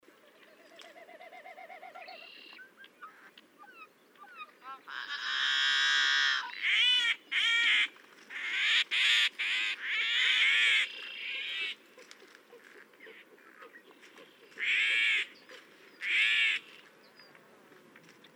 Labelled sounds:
Yellow-headed Blackbird (Xanthocephalus xanthocephalus)
- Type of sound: call, song
- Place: Boies Reservior, Elko County, Nevada, United States
- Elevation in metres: 1800
- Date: 2019-06-13 08:40